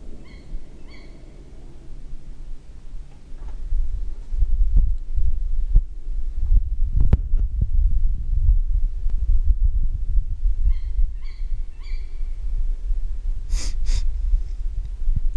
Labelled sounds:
Tawny Owl (Strix aluco)
- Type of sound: call